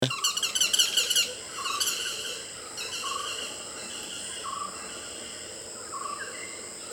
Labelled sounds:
Greater Flameback (Chrysocolaptes guttacristatus)
- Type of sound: flight call
- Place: Nilambur, Malappuram, Kerala, India
- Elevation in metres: 40
- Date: 2015-02-16 07:00